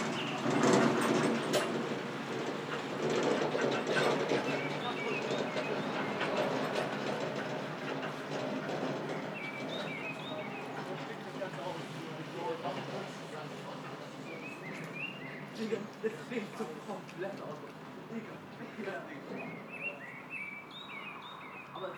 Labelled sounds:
Common Blackbird (Turdus merula)
- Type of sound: song